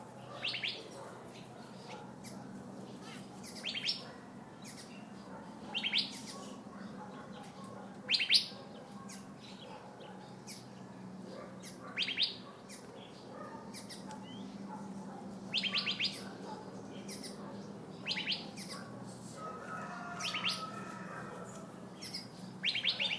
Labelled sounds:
Curve-billed Thrasher (Toxostoma curvirostre)
- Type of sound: call
- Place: Santa María Ahuacatitlán, Cuernavaca, Morelos, Mexico
- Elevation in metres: 2000
- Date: 2015-08-23 07:42
- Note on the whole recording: Unseen bird perched in Bouganvillea shrub, Magnolia grandiflora or Jacaranda mimosifolia tree. 6 m above ground. Old garden in a suburban neighborhood, near to pine-oak forest. Sound recorded with built-in microphones of Sony PCM-M10 recorder. Filtered with Audacity editor. Brief interference by dog shake